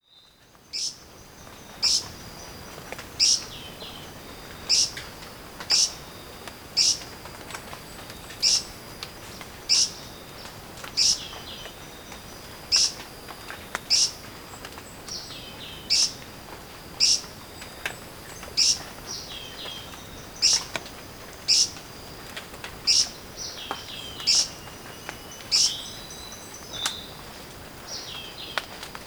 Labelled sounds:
White-whiskered Hermit (Phaethornis yaruqui)
- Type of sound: song
- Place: Reserva Natural río Ñambí, Vereda el Barro, Altaquer, Barbacoas, Nariño., Colombia
- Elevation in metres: 1100
- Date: 2014-01-30 16:55
- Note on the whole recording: In lek. Distance: 6 m to mic. ID accurancy: 100%. Habitat: Low montane rain forest. Code: NAMBI _1560. TASCAM DR 100 MKII with Sennheiser ME 66